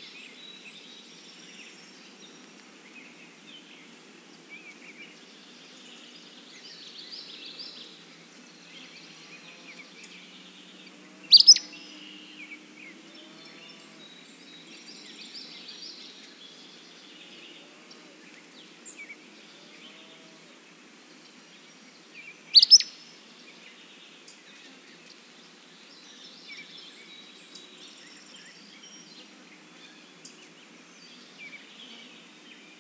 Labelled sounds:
Acadian Flycatcher (Empidonax virescens)
- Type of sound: song